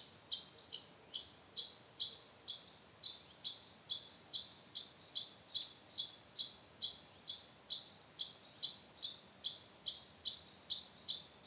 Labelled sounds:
European Pied Flycatcher (Ficedula hypoleuca)
- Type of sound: alarm call